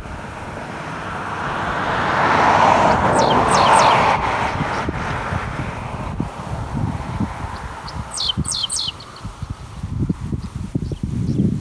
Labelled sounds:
Dickcissel (Spiza americana)
- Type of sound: song